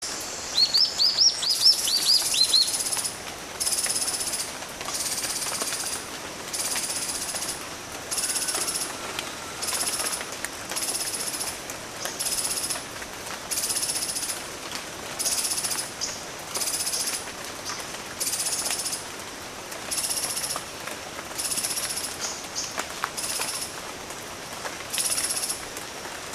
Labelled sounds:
Spot-backed Antbird (Hylophylax naevius)
- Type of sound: alarm call, song
- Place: Nuevo Mundo, Resguardo Indígena Jardín de la Sierra, Orito, Putumayo, Colombia
- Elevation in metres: 900
- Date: 2016-07-28 08:00
- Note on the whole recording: One song followed by alarm calls from agitated bird after playback